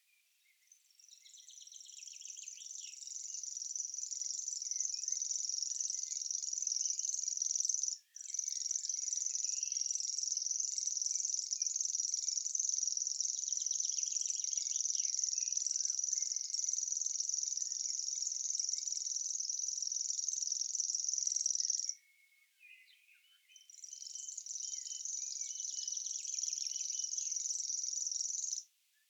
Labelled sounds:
Common Grasshopper Warbler (Locustella naevia)
- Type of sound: song
- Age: adult
- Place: Gmina Izabelin (near Truskaw), Warsaw West County, Masovian Voivodeship, Poland
- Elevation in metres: 100
- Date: 2020-05-07 20:15
- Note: meadow